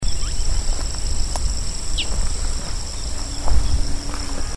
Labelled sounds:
Rusty-collared Seedeater (Sporophila collaris)
- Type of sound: llamada
- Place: Estancia El Estero, Alejandra, Ruta 1, Santa Fe, Argentina
- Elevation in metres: 40
- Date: 2012-03-05